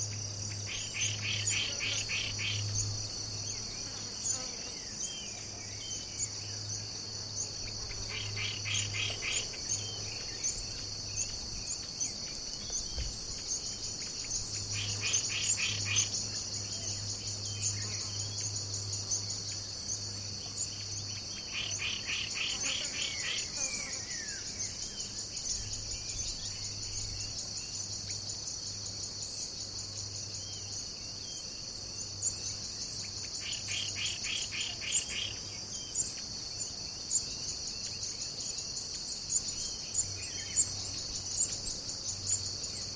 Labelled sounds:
Miombo Tit (Melaniparus griseiventris)
- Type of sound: call
- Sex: female, male
- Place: Lusaka East Forest Reserve, Zambia
- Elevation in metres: 1300
- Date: 2014-12-24 08:30
- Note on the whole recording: In mixed species flock (typical Miombo bird party of a dozen species)